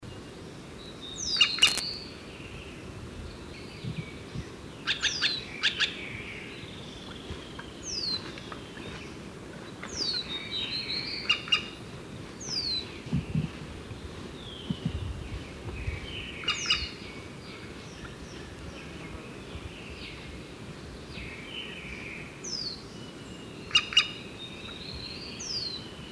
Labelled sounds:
White-tailed Jay (Cyanocorax mystacalis)
- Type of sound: call
- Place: Loja: Tambo Negro 10 km E Macará, Ecuador
- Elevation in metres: 650
- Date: 1991-02-04 11:30